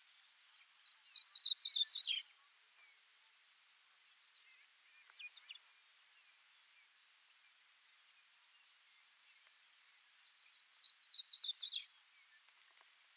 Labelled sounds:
Sprague's Pipit (Anthus spragueii)
- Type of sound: flight song